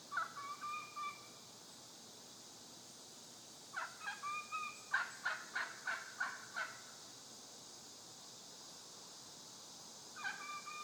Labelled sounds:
Wild Turkey (Meleagris gallopavo)
- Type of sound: call